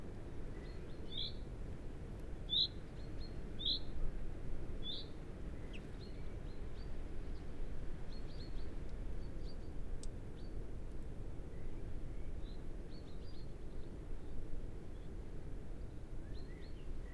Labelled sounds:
Common Chaffinch (Fringilla coelebs)
- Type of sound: call
- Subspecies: coelebs
- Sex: male
- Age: adult
- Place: Ryedale District, (near West Heslerton), North Yorkshire, England, United Kingdom
- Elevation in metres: 170
- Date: 2021-04-08 07:42